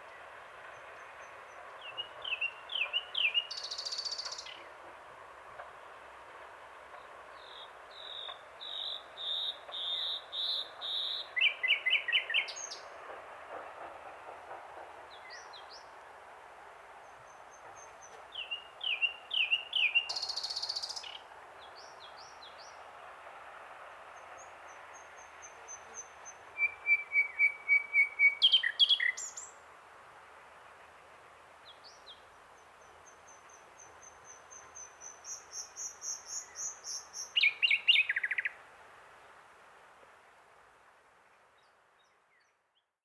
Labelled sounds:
Common Nightingale (Luscinia megarhynchos)
- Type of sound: song